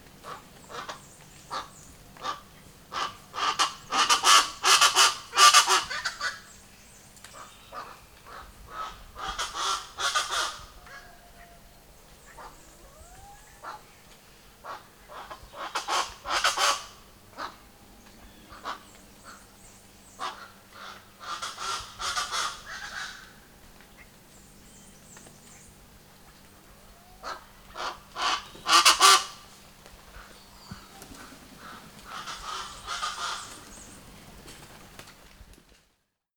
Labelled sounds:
Speckled Chachalaca (Ortalis guttata)
- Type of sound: call